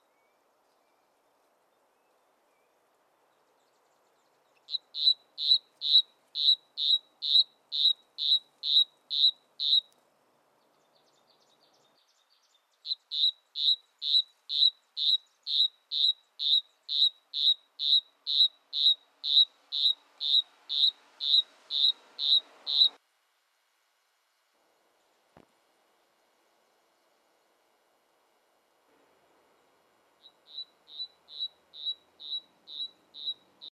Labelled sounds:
Benguet Bush Warbler (Locustella seebohmi)
- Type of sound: song